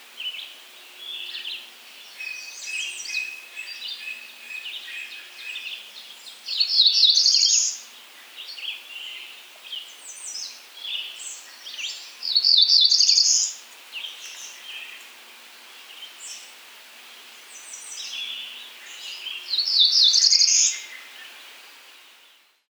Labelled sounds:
Cerulean Warbler (Setophaga cerulea)
- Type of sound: song